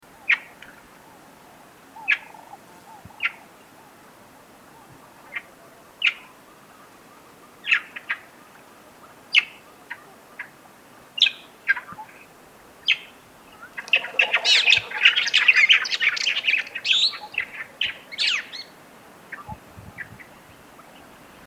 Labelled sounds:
Magpie Starling (Speculipastor bicolor)
- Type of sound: call, song
- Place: Melka Ghuba, Oromia, Ethiopia
- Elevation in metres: 750
- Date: 2015-12-20